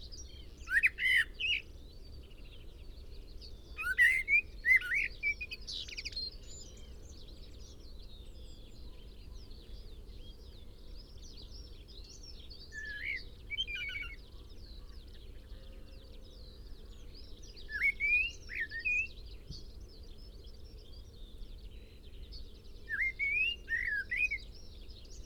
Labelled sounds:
Common Blackbird (Turdus merula)
- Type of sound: song